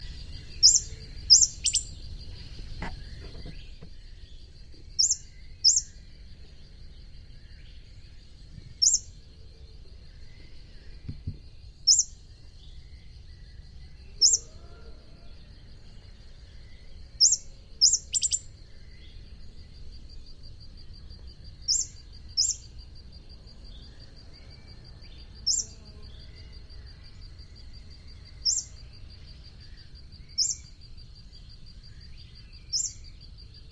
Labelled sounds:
Black-chested Sparrow (Peucaea humeralis)
- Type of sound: song
- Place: Zona arqueológica de Xochicalco, Morelos, Mexico
- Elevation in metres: 1300
- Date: 2016-07-03 07:00
- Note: WILDTRONICS MONO AMPLIFIED TASCAM DR05 PROBABLY DAWN SONG OF THIS SPARROW